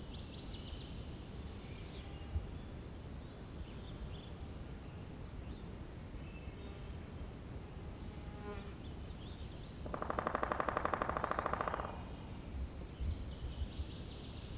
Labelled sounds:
American Three-toed Woodpecker (Picoides dorsalis)
- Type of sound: drumming